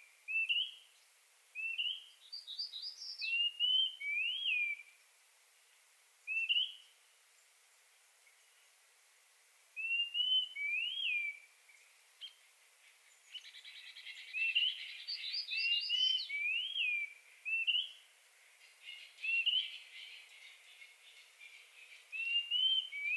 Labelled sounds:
Greater Pewee (Contopus pertinax)